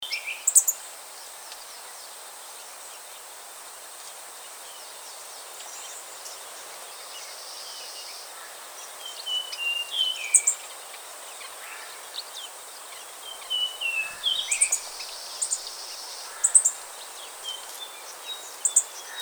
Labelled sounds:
Yellow-browed Seedeater (Crithagra whytii)
- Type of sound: call
- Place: Camp-ranger post near border, Nyika NP, Zambia
- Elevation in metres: 2200
- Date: 2015-12-02 06:55